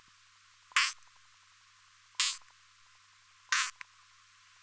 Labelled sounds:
More-modest Plump Bush-cricket (Isophya modestior)
- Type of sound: calling song
- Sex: male
- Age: adult
- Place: Niederösterreich, Eichkogl near Mödling, Austria
- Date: 1999-07-05 23:00
- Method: studio recording
- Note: Filename: ismo9909.wav; tape no.: S1/1999B; z.T. Duett mit anderem Tier